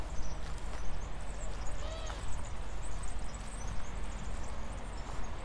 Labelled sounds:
European Serin (Serinus serinus)
- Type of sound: song
- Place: Baix Camp (near Cambrils), Tarragona, Catalunya, Spain
- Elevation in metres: 0
- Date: 2020-06-08 09:00